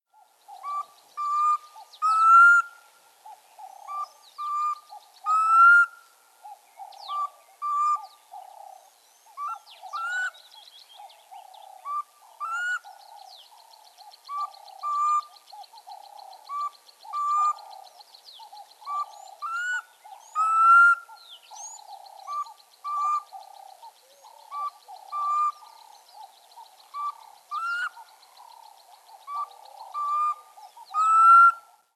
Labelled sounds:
Black Cuckoo (Cuculus clamosus)
- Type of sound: song
- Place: Sandveld Nature Reserve, Hoopstad district, Free State, South Africa
- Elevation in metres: 1300
- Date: 1995-10-26 10:00
- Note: Male bird recorded singing from about 5 metres up in a Sweet thorn (Vachellia karroo) tree in semi-arid Kalahari Thornveld; this species is not frequently recorded in this area. Original recording analogue; converted to digital. Recording modified slightly, using high pass and low pass filtering, as well as slight amplification